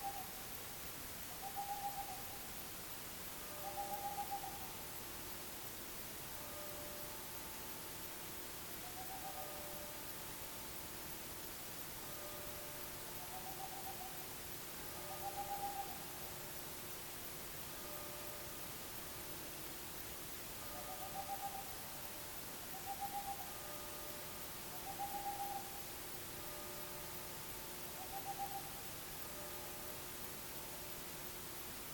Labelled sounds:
Boreal Owl (Aegolius funereus)